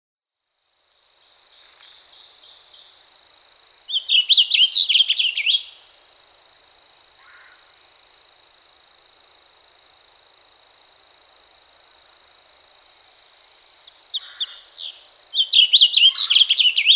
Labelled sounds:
Blue Grosbeak (Passerina caerulea)
- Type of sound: song
- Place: Glassboro, NJ, United States
- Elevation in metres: 40
- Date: 2014-06-28 07:09